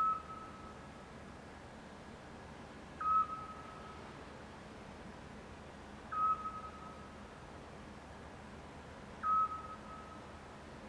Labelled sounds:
Eurasian Scops Owl (Otus scops)
- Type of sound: song